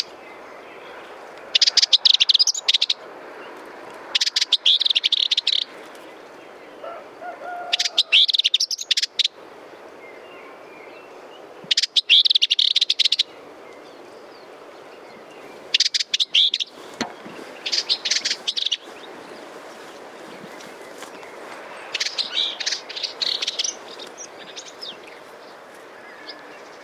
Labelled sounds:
Rüppell's Warbler (Curruca ruppeli)
- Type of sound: song